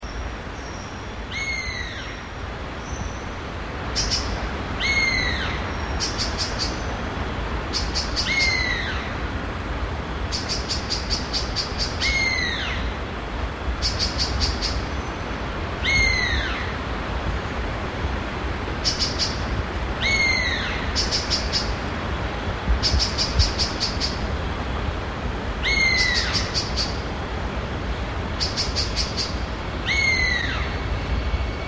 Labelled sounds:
Black-and-yellow Broadbill (Eurylaimus ochromalus)
- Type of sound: call, song
- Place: Borneo Rainforest Lodge, Danum Valley, Sabah, Borneo, Malaysia
- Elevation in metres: 150
- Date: 1996-12-24 09:30